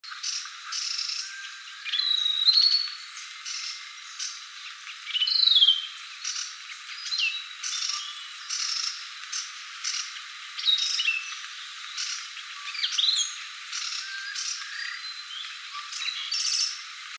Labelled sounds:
Mountain Tailorbird (Phyllergates cucullatus)
- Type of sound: call, song
- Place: Tambon Tha Sala, Amphoe Phu Ruea, Chang Wat Loei, Thailand
- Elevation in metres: 1500
- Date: 2017-01-12 10:00